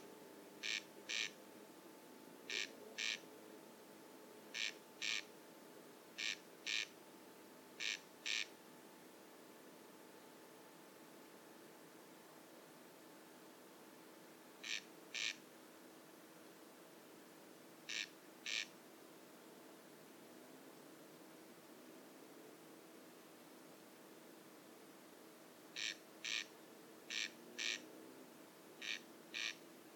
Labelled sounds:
Corn Crake (Crex crex)
- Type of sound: song